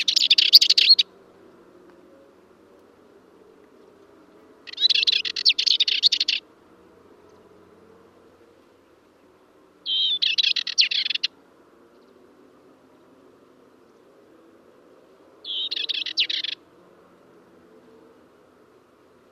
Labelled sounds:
Dartford Warbler (Curruca undata)
- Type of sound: song